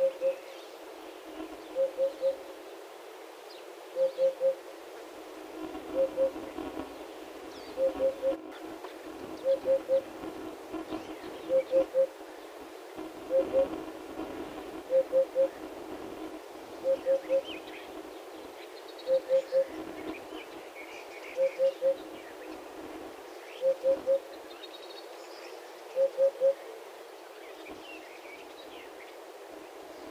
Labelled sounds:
Eurasian Hoopoe (Upupa epops)
- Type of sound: song